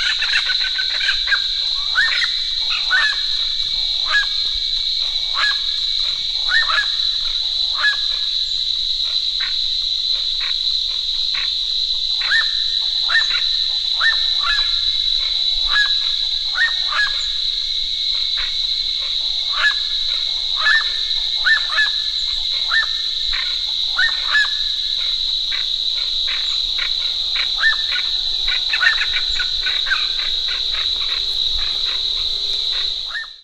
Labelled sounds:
Plain Chachalaca (Ortalis vetula)
- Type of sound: call